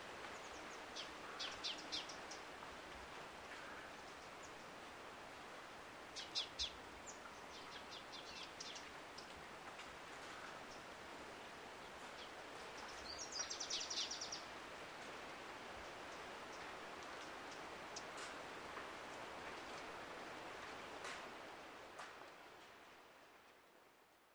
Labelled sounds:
Variable Sunbird (Cinnyris venustus)
- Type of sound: call, song
- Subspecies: venustus
- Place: Kouroukouma, Savanes, Ivory Coast
- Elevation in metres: 340
- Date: 2017-12-06 10:00
- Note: Calls and short song from a family group foraging